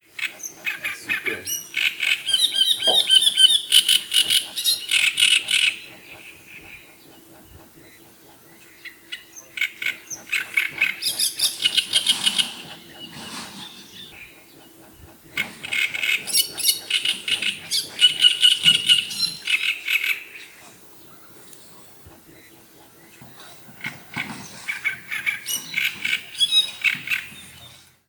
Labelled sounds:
Great Reed Warbler (Acrocephalus arundinaceus)
- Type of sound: song
- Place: Vardarac, Općina Bilje, Osijek-Baranja County, Croatia
- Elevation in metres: 80
- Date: 2014-04-24 07:30